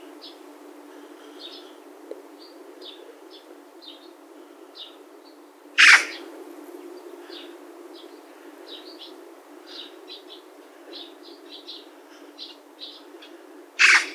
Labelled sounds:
Eurasian Magpie (Pica pica)
- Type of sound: call
- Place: Bobingen / Schwettinger -in Bayern, Germany
- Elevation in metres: 516
- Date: 2018-09-26